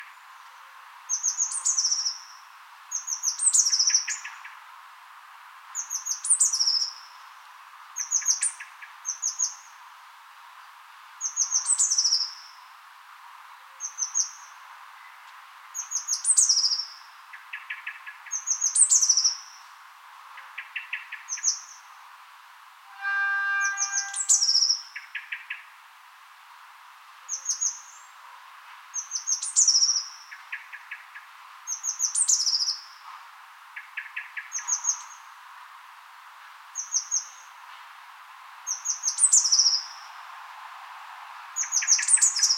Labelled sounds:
Eurasian Blue Tit (Cyanistes caeruleus)
- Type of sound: call
- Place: Augsburg, Vogelmauer 13, Germany
- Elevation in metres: 480
- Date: 2016-01-25 10:00
- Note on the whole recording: "song-call" -- in neighbours-gardens -- sound was trapped